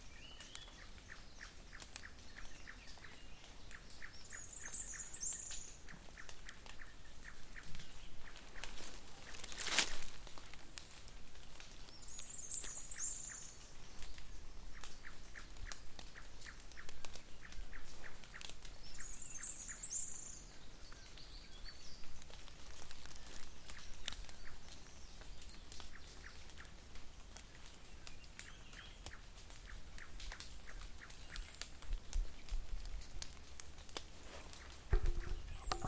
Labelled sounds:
Blackish Tapaculo (Scytalopus latrans)
- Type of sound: song